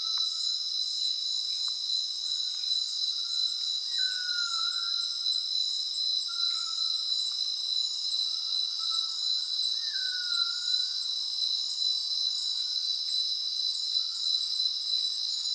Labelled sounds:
Blyth's Frogmouth (Batrachostomus affinis)
- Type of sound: call